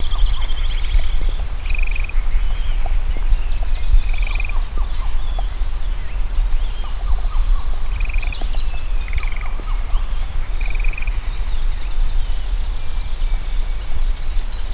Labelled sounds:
Madagascar Rail (Rallus madagascariensis)
- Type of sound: call
- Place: Bemanevika, Bealanana District, Mahajanga Province, Madagascar
- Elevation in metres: 1600
- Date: 2020-12-03 09:33